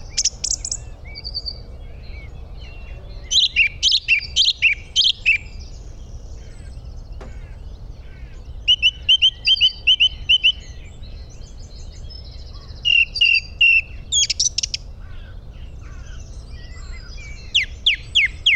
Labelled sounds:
Song Thrush (Turdus philomelos)
- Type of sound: song